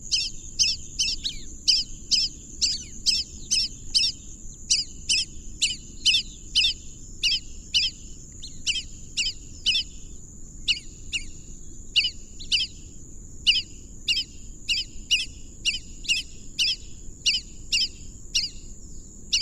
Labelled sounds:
Black-bellied Whistling Duck (Dendrocygna autumnalis)
- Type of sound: alarm call
- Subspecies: fulgens
- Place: Minatitlan, refineria de SAnta Alejandrina, Veracruz, Mexico
- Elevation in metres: 40
- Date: 2015-07-30 07:30
- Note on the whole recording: wildtronics. One adult on floor with chicks around. Another adult fly over calling